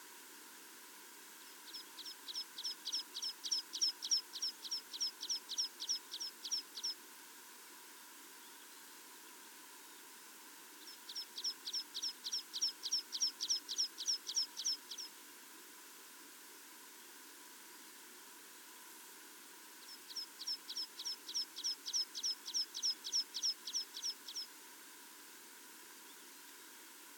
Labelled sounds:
Water Pipit (Anthus spinoletta)
- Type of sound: song
- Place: Arrondissement de Briançon (near Le Monêtier-les-Bains), Hautes-Alpes, Provence-Alpes-Côte d'Azur, France
- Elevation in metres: 2600
- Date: 2022-05-27 10:30